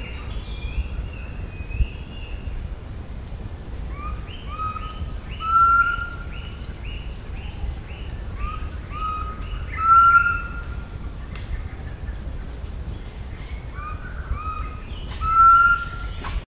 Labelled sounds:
Black Cuckoo (Cuculus clamosus)
- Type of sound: song